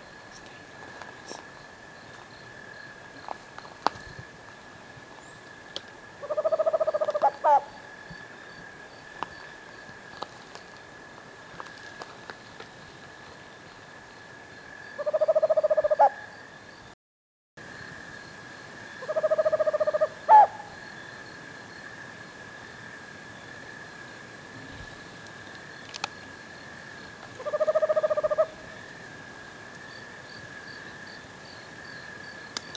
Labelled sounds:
Tropical Screech Owl (Megascops choliba)